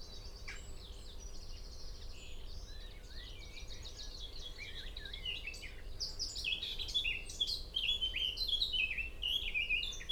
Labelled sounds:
Eurasian Blackcap (Sylvia atricapilla)
- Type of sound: song